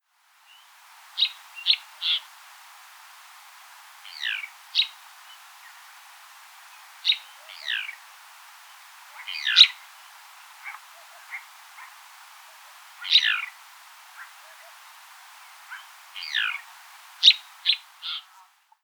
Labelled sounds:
Black-backed Puffback (Dryoscopus cubla)
- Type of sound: call
- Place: Klerksdorp, Southern DC, North West, South Africa
- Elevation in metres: 1400
- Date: 2019-08-25 16:30
- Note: Slightly different call to what I am used to. In thick vegetation in ravine between two fairly high hills. Completely different to rest of area which is very flat